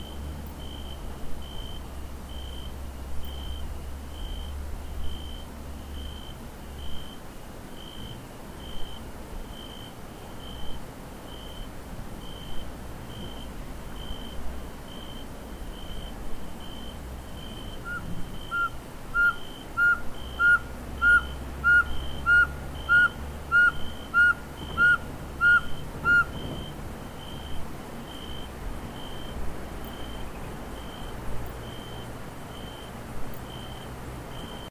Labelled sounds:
Yungas Pygmy Owl (Glaucidium bolivianum)
- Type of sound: song